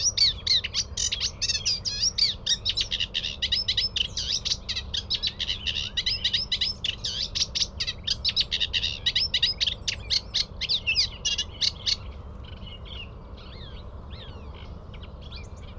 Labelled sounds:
Eurasian Reed Warbler (Acrocephalus scirpaceus)
- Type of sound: song